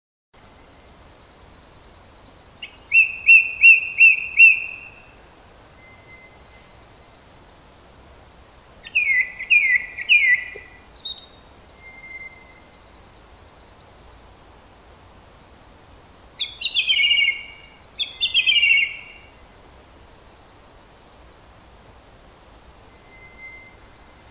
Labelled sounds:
Song Thrush (Turdus philomelos)
- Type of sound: song
- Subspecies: philomelos
- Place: Tian-Shan, Ile Alatau, Kazakhstan
- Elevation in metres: 2060
- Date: 2018-05-12 10:12